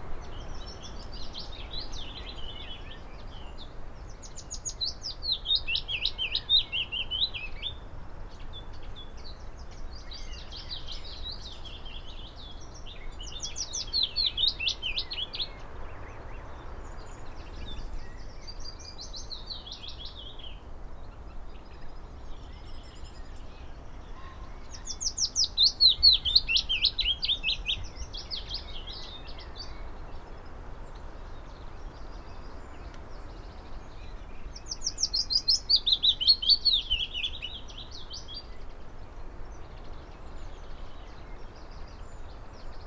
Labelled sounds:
Willow Warbler (Phylloscopus trochilus)
- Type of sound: song